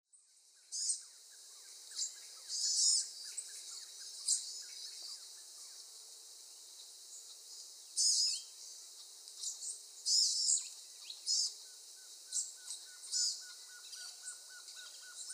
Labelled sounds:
Red-legged Honeycreeper (Cyanerpes cyaneus)
- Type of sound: call
- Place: San Luis Aguacayo, Cuscatlan, El Salvador
- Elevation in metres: 440
- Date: 2013-02-21 10:00
- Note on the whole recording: Family group calls. Amplified recording